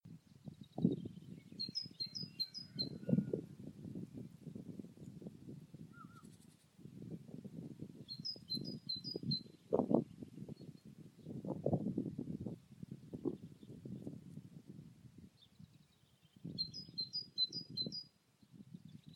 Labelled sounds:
Great Tit (Parus major)
- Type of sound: call
- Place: Chania, Crete, Crete, Greece
- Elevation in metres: 240
- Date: 2016-05-07 14:30